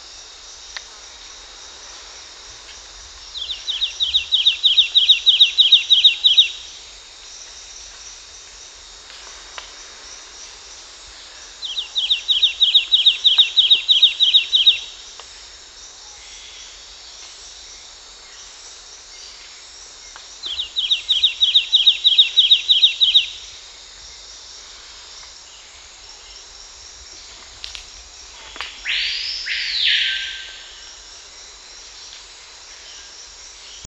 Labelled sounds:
Lemon-chested Greenlet (Hylophilus thoracicus)
- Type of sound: song